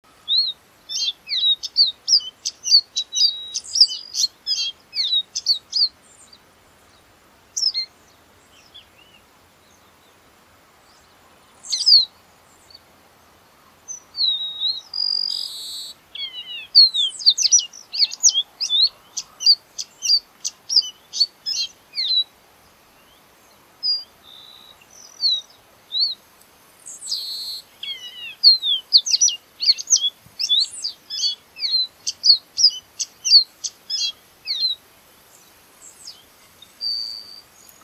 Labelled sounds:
Copper Seedeater (Sporophila bouvreuil)
- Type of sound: song
- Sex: male
- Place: Setor Samambaia, mata seca, perto da UFG-Agronomia, Goiânia-Goiás, Brazil
- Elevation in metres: 750
- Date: 2018-12-08 10:41